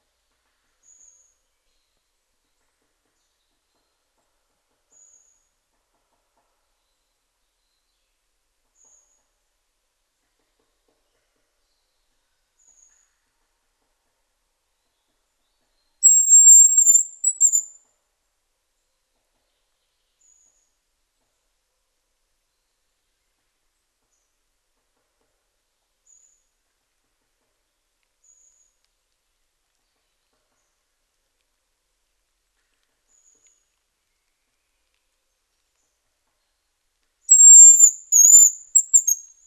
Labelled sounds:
Hazel Grouse (Tetrastes bonasia)